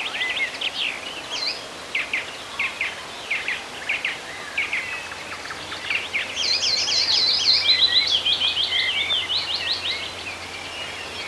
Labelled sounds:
Icterine Warbler (Hippolais icterina)
- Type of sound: song